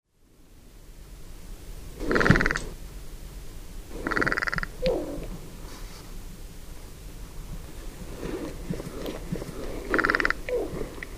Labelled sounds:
Carrion Crow (Corvus corone)
- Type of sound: call
- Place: Valdidentro, Provincia di Sondrio, Lombardia, Italy
- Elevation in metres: 1900
- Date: 2018-03-17 10:25
- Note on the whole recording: Perched on top of a trellis